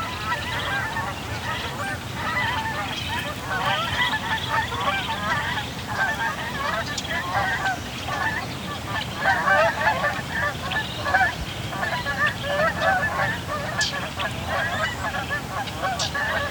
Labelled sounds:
Canada Goose (Branta canadensis)
- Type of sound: flight call